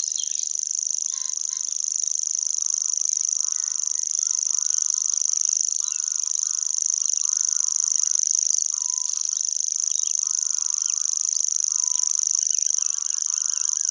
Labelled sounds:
Common Grasshopper Warbler (Locustella naevia)
- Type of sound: song